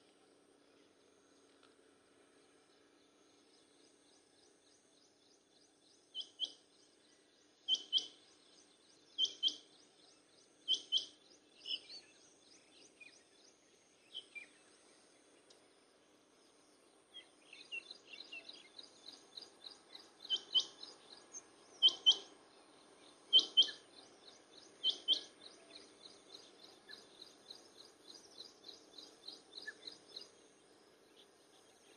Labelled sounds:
Rain Quail (Coturnix coromandelica)
- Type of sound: call